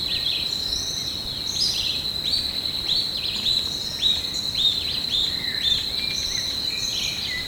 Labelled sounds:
Olivaceous Woodcreeper (Sittasomus griseicapillus)
- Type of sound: song
- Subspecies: sylviellus
- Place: PP Urugua-i, Misiones, Argentina
- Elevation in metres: 320
- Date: 2018-12-02 06:00